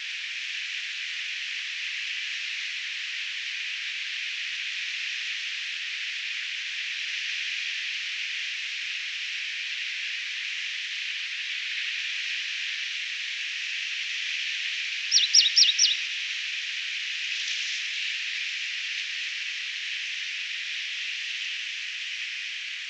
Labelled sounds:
Dusky Warbler (Phylloscopus fuscatus)
- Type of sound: song